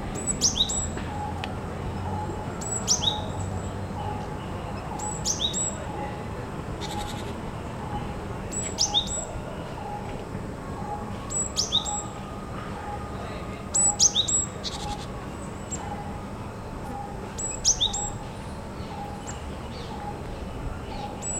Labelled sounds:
Cinereous Tit (Parus cinereus)